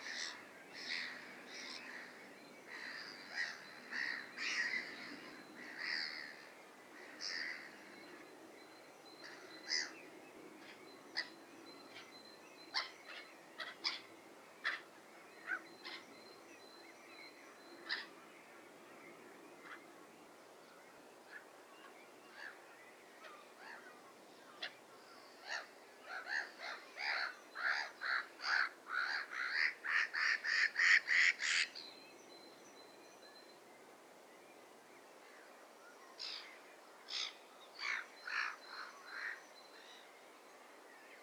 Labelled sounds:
Black-headed Gull (Chroicocephalus ridibundus)